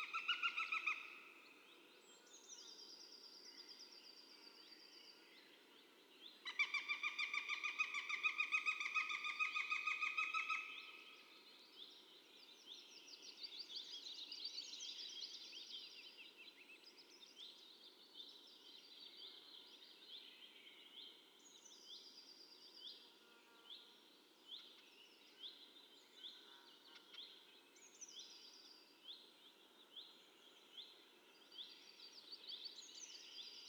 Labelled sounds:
Northern Goshawk (Accipiter gentilis)
- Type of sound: call